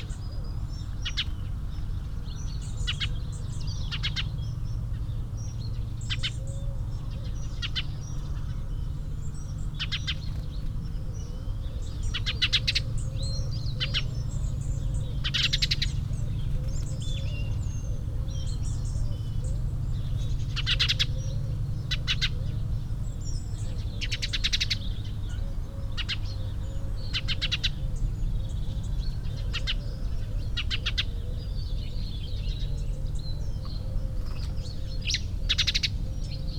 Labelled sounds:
Eurasian Tree Sparrow (Passer montanus)
- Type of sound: call